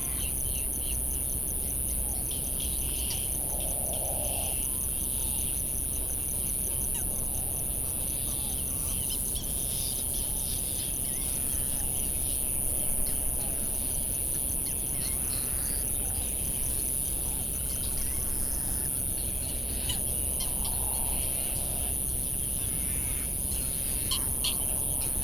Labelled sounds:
Bonin Petrel (Pterodroma hypoleuca)